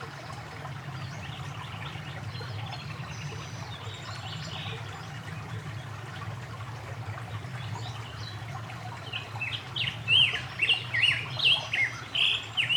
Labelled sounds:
Black-headed Grosbeak (Pheucticus melanocephalus)
- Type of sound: song